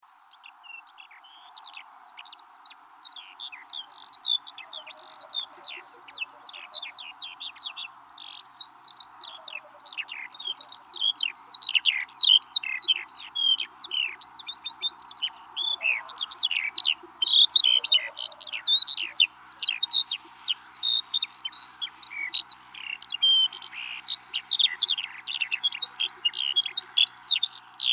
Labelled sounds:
Eurasian Skylark (Alauda arvensis)
- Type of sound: song
- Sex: male
- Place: Swarzewo, Pomorskie Voivodeship, Poland
- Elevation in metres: 30
- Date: 2014-02-27 06:30